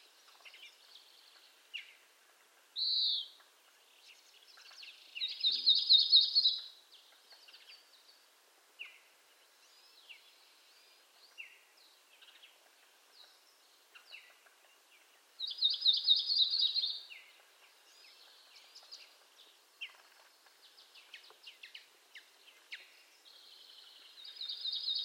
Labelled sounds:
Western Bluebird (Sialia mexicana)
- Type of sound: call